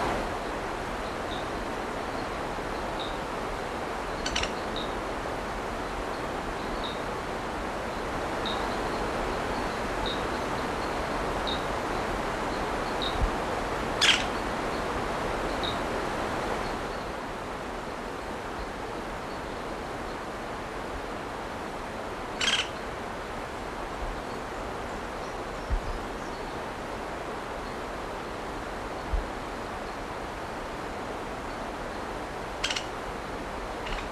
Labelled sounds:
Crimson-mantled Woodpecker (Colaptes rivolii)